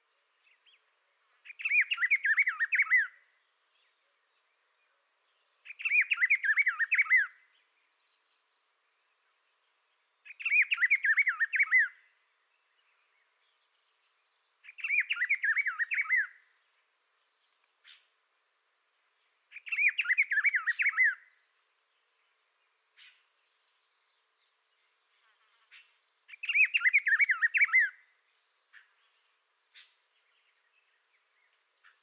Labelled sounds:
Rufous-browed Peppershrike (Cyclarhis gujanensis)
- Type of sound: song